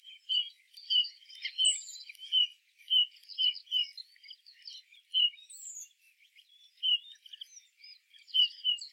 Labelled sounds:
Eurasian Bullfinch (Pyrrhula pyrrhula)
- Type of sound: call
- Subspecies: pileata
- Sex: male
- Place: Upton Warren NR, Worcestershire, United Kingdom
- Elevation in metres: 50
- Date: 2014-03-06 11:00
- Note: Noise filtered, high pass filter and time between calls reduced. Male calling near feeding station